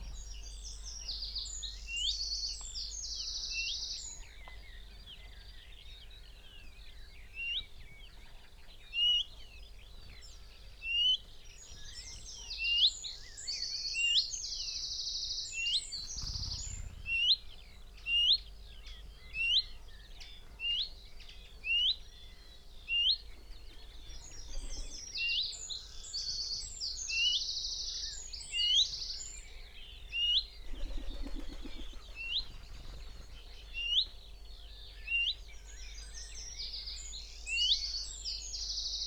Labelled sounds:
Willow Warbler (Phylloscopus trochilus)